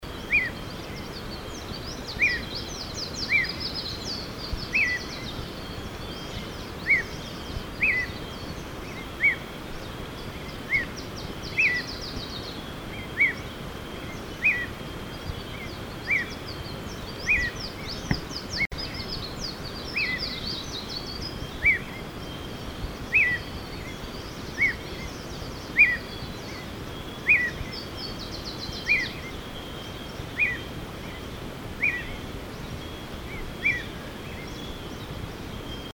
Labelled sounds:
Smoky Bush Tyrant (Myiotheretes fumigatus)
- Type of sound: dawn song
- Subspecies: fumigatus
- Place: Napo: pass of Cord. de los Guacamayos, Ecuador
- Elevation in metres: 2300
- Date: 1991-09-04 06:01